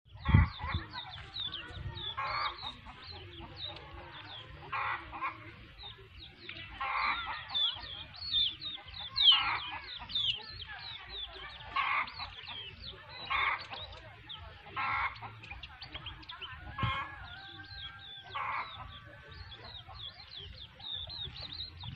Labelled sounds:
Pale White-eye (Zosterops flavilateralis)
- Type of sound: song
- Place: Mandegee farm, oloitoktok, Kenya
- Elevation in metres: 1500
- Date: 2020-10-02 15:32